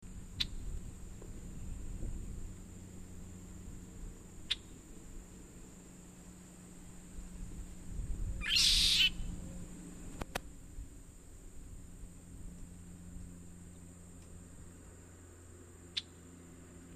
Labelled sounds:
Red-shouldered Blackbird (Agelaius assimilis)
- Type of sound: call
- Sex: female
- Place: Cienaga de Zapata, Matanzas, Cuba
- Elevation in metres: 1
- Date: 2014-03-19 10:00
- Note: Female perched in roadside bush. Made a few short contact chak notes then typical wheezing call followed by more chaks. The bird called repeatedly but passing traffic made recording difficult and I was only able to get this brief grab